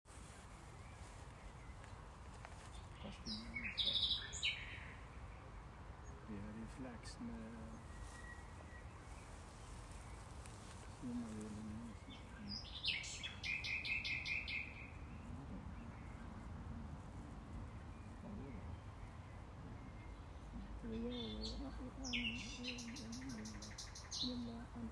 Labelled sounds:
Common Nightingale (Luscinia megarhynchos)
- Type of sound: song
- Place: Malmö, Malmö Municipality, Skåne län, Sweden
- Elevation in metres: 20
- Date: 2022-05-22 21:30